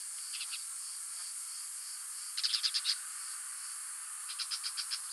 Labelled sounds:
Woodchat Shrike (Lanius senator)
- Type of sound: call
- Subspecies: senator
- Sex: male
- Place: Lesbos, North Aegean Region, Decentralized Administration of the Aegean, Greece
- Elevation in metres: 10
- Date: 2021-06-26 09:30